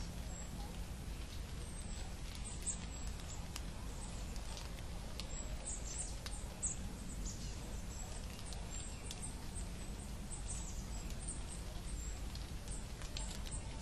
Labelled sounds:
Chestnut-backed Chickadee (Poecile rufescens)
- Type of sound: call